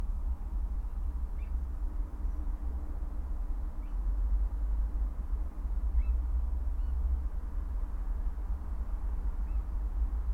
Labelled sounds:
Black-tailed Godwit (Limosa limosa)
- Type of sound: nocturnal flight call
- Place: Great Britain, North Yorkshire, England, United Kingdom
- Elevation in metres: 30
- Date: 2021-08-05 02:00